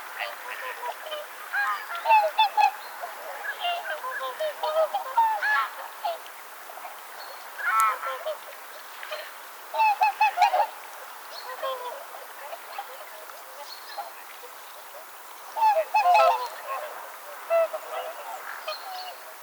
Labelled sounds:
Whooper Swan (Cygnus cygnus)